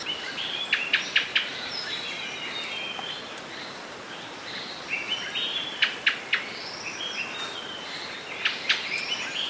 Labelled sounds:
Tickell's Thrush (Turdus unicolor)
- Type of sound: song
- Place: Bardiya, Bheri, Mid-Western Region, Nepal
- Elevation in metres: 1280
- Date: 2015-05-17 18:30